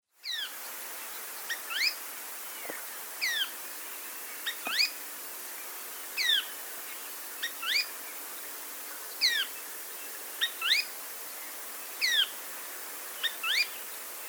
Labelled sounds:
Plain-crowned Spinetail (Synallaxis gujanensis)
- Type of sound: song
- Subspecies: certhiola
- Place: Rio Selva resort, Warnes, Santa Cruz, Bolivia
- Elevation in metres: 360
- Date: 2000-09-07 09:00
- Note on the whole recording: Natural, then after playback (after 1:00), song from a bird about 2-3m up before playback, then flew in and was <.5m up after playback in dense understory in semi-humid deciduous gallery woodland